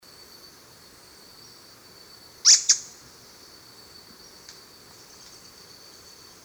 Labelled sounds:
Slaty-capped Flycatcher (Leptopogon superciliaris)
- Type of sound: call
- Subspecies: superciliaris
- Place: Napo: km 11.6 Narupa-Loreto road, Ecuador
- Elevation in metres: 1350
- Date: 1994-01-08 06:46